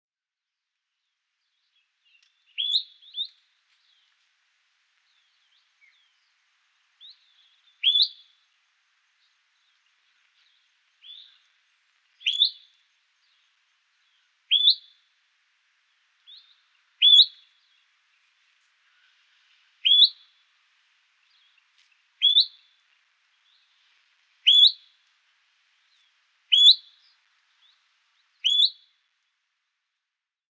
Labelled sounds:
Sombre Greenbul (Andropadus importunus)
- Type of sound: call
- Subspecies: importunus
- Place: Fairy Knowe (near Wilderness), Garden Route District Municipality, Western Cape, South Africa
- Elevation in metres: 0
- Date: 2022-12-05 16:28